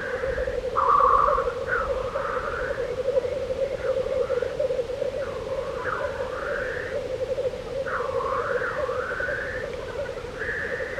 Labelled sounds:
Black Grouse (Lyrurus tetrix)
- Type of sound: song